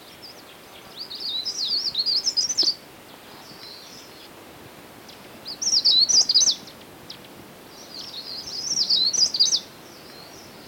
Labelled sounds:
Negros Leaf Warbler (Phylloscopus nigrorum)
- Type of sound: song
- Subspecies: benguetensis
- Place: Luzon; Mt. Polis, Philippines
- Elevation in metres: 1900
- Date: 1985-03-03 08:00
- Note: Several birds in small trees on steep slope